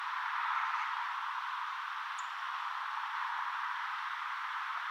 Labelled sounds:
Song Thrush (Turdus philomelos)
- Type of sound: nocturnal flight call
- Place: Arrondissement de Compiègne (near Candor), Oise, Hauts-de-France, France
- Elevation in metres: 70
- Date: 2022-03-26 01:00
- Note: Nocmig : enregistreur Zoom H5, micros omnidirectionnels (stéréo), high pass filter 500 Hz Habitat : village, openfields, boisements SNR : 13 dB (ISO/ITU)